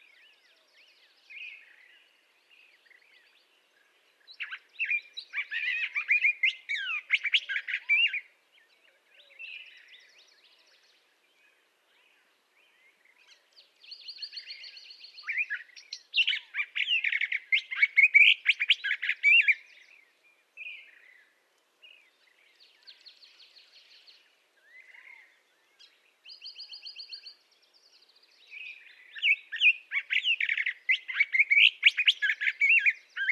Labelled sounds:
Curve-billed Thrasher (Toxostoma curvirostre)
- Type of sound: song